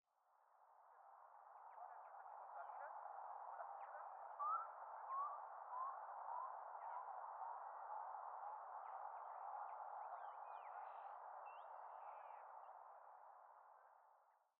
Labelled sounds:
Moustached Turca (Pteroptochos megapodius)
- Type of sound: song
- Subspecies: megapodius
- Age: adult
- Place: Cerro Manquehue, Chile
- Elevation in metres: 1500
- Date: 2020-09-15 11:30